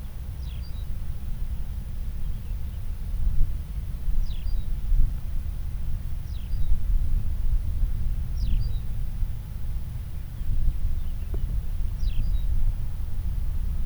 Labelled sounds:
Tawny Pipit (Anthus campestris)
- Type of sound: song